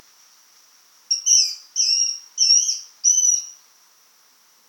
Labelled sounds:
Water Rail (Rallus aquaticus)
- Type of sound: alarm call, call
- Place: Armorique Natural Regional Park (near Ouessant), Finistère, Bretagne, France
- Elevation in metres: 30
- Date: 2021-11-11 08:00